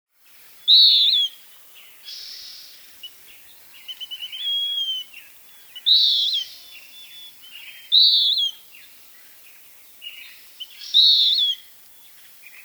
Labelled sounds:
Western Wood Pewee (Contopus sordidulus)
- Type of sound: dawn song
- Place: Kitchen Creek Rd (north section) Cleveland National Forest, San Diego Co, California, United States
- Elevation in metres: 1600
- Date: 2021-05-13 05:11